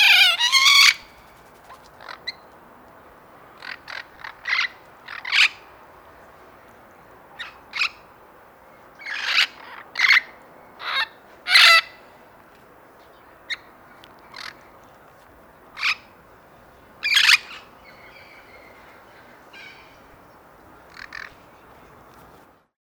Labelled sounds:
Lilac-crowned Amazon (Amazona finschi)
- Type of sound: call